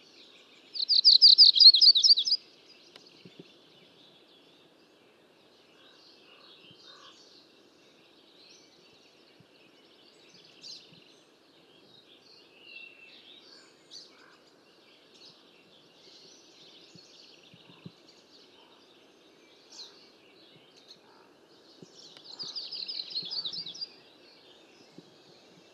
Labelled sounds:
Northern Raven (Corvus corax)
- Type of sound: call